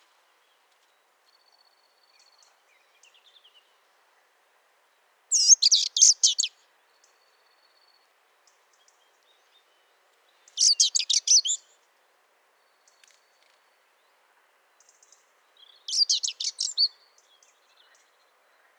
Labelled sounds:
Moltoni's Warbler (Curruca subalpina)
- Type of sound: song